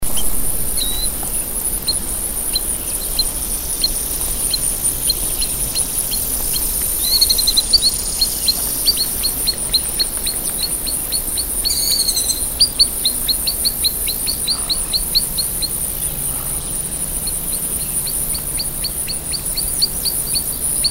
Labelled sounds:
Spotted Sandpiper (Actitis macularius)
- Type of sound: call, flight call, song
- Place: Rankin Bottoms, White Pine, Tennessee, United States
- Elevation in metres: 100
- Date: 2010-07-21
- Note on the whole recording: One bird of a pair circling the Killdeer and the other Spotted Sandpiper, then both flew off and circled around a few times before dissapearing. Possible bit of song at the end